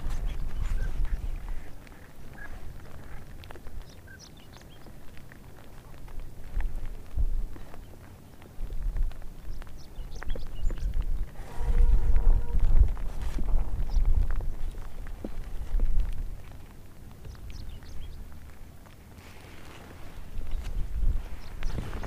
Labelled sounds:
Hellmayr's Pipit (Anthus hellmayri)
- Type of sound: song